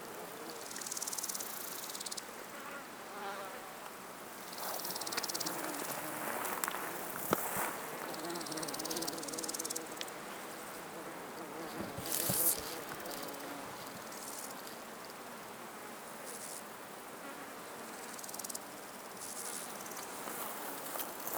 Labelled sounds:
Iberian Field Grasshopper (Chorthippus jacobsi)
- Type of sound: calling song